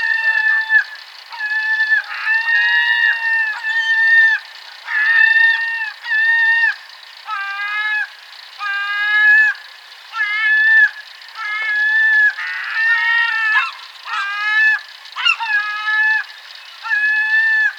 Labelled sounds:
European Herring Gull (Larus argentatus)
- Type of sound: song